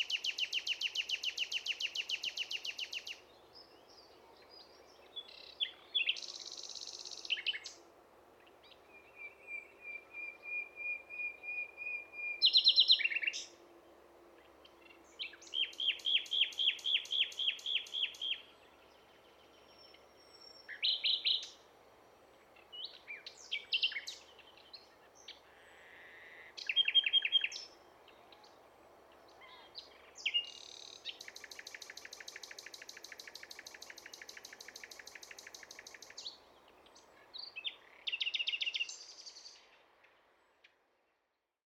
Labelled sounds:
Common Nightingale (Luscinia megarhynchos)
- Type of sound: song